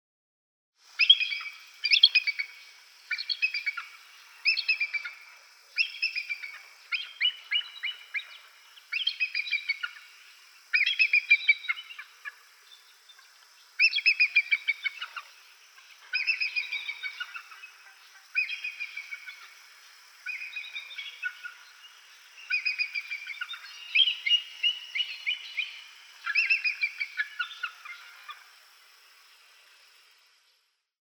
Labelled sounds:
Bald Eagle (Haliaeetus leucocephalus)
- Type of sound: call
- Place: Orlando Wetlands, Christmas, Orange County, Florida, United States
- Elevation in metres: 0
- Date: 2013-10-08 08:47
- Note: not seen calling, but I saw two adults perched on trees over marsh